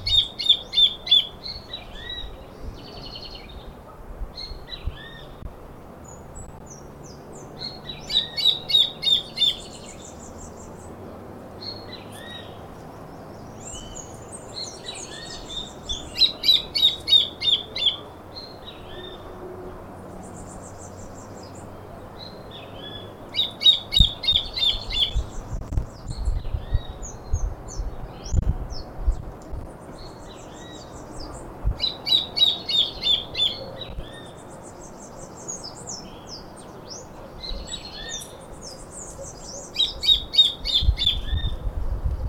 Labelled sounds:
Orange-eyed Thornbird (Phacellodomus erythrophthalmus)
- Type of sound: song